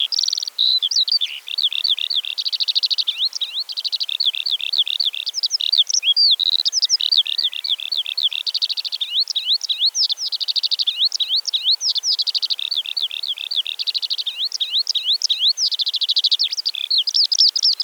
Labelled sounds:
Eurasian Skylark (Alauda arvensis)
- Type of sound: song